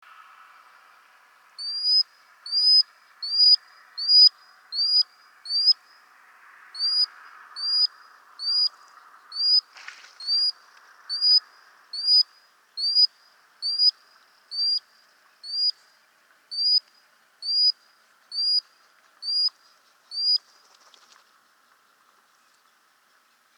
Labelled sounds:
Common Sandpiper (Actitis hypoleucos)
- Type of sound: alarm call
- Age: adult
- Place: Arles, Bouches-du-Rhône, Provence-Alpes-Côte d'Azur, France
- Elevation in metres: 0
- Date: 2020-01-04 16:00